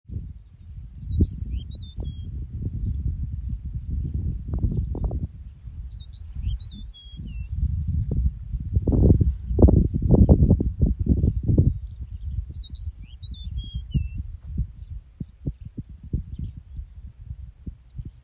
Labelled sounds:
Somali Lark (Mirafra somalica)
- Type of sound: song
- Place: Owdweyne, Togdheer : Tuuyo Plains, Somalia
- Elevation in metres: 1000
- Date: 2024-04-14 08:30